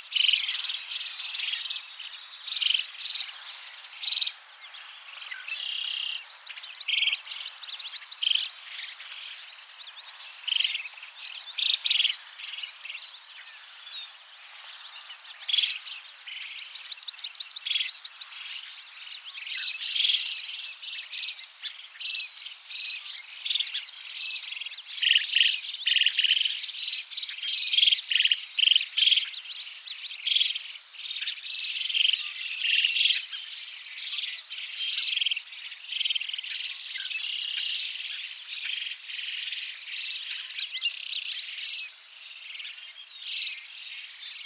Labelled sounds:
Yellow-headed Blackbird (Xanthocephalus xanthocephalus)
- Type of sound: call